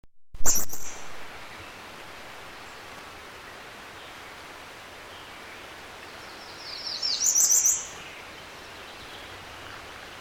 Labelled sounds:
American Redstart (Setophaga ruticilla)
- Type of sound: song
- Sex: male
- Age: adult
- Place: Connecticut Audubon Society at Trail Wood (near Hampton), Windham County, Connecticut, United States
- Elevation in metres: 170
- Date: 2022-06-05 09:00